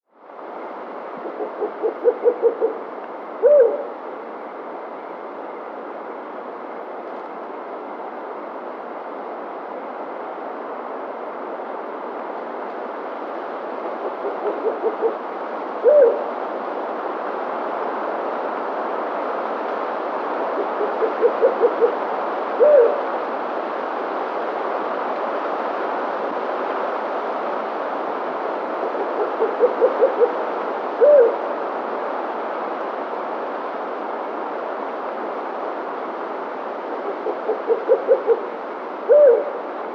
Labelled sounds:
Rufous-banded Owl (Strix albitarsis)
- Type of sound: song
- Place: Dinira National Park, Lara, Venezuela
- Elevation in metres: 2400
- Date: 2000-07-23 20:00
- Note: ID certainty 100%. (Archiv. tape 112 side A track 2 seq. B)